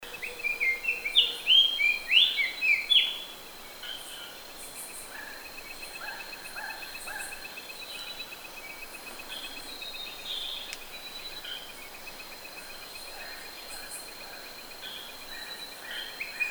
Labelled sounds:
Brown Fantail (Rhipidura drownei)
- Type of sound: song
- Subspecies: ocularis
- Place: Chupukama Ridge Guadalcanal 1400m, Solomon Islands
- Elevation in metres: 1400
- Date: 2015-09-17 06:33
- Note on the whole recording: Same bird as XC290407